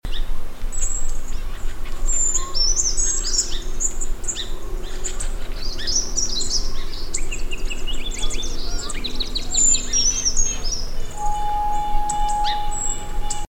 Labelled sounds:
Brown Creeper (Certhia americana)
- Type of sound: song
- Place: Rocky Point Bird Observatory, Metchosin, Vancouver Island, BC, Canada
- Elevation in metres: 10
- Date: 2012-09-03 06:50